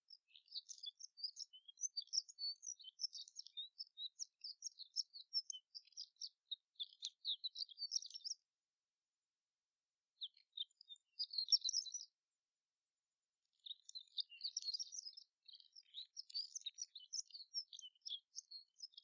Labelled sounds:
Horned Lark (Eremophila alpestris)
- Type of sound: song